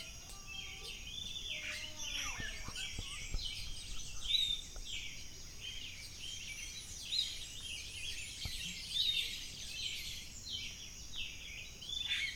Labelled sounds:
Yellow-rumped Cacique (Cacicus cela)